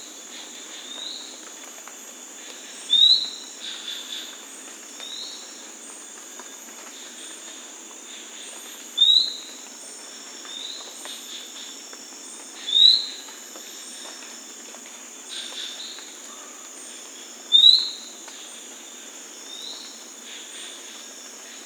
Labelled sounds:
Malayan Black-capped Babbler (Pellorneum nigrocapitatum)
- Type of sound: call